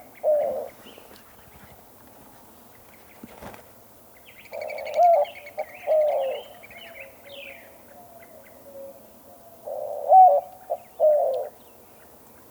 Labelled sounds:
White-winged Dove (Zenaida asiatica)
- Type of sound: song